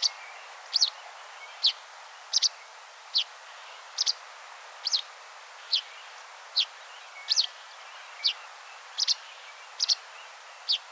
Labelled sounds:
White Wagtail (Motacilla alba)
- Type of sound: call